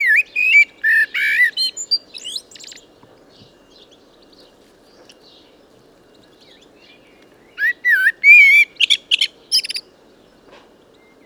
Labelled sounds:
Common Blackbird (Turdus merula)
- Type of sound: song
- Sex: male
- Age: adult
- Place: Great Britain (near Saint Mellons), Cardiff, Wales, United Kingdom
- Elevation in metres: 10
- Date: 2023-06-17 13:45